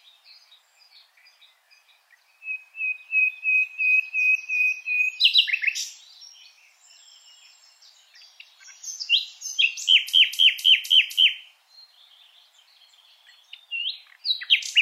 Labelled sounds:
Common Nightingale (Luscinia megarhynchos)
- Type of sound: song